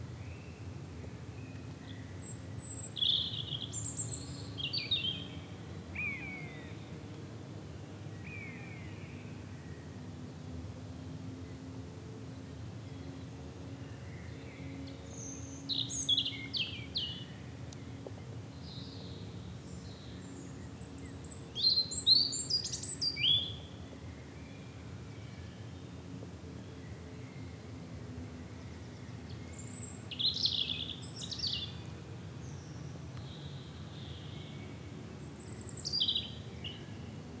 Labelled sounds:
European Robin (Erithacus rubecula)
- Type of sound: song